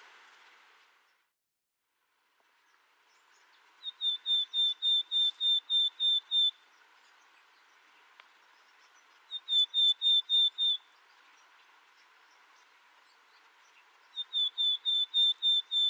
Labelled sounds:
Willow Tit (Poecile montanus)